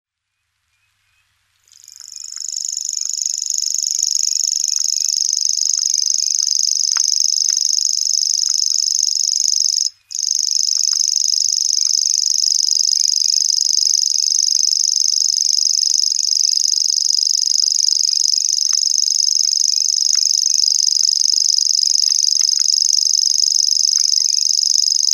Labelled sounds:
Common Grasshopper Warbler (Locustella naevia)
- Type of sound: song
- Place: Rainham Marshes RPSB, Essex, England, United Kingdom
- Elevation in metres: 1
- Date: 2016-04-14 23:15
- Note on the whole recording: Singing from sparse scrub adjacent to reed-lined channel during light rain. Low-pass filter